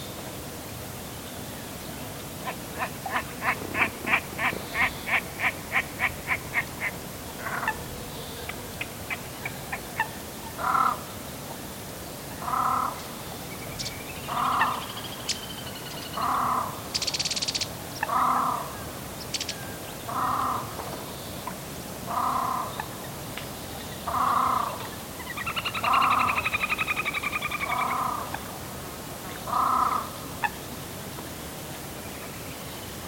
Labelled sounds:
Great Crested Grebe (Podiceps cristatus)
- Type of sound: call
- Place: Paul do Boquilobo, Golegã, Santarém District, Portugal
- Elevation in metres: 20
- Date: 2016-03-08 17:00